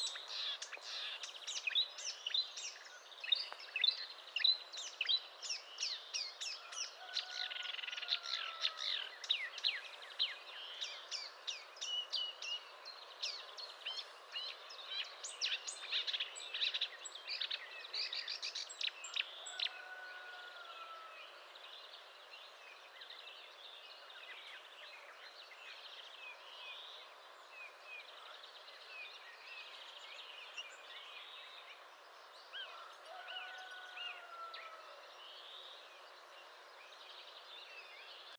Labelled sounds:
Marsh Warbler (Acrocephalus palustris)
- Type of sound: song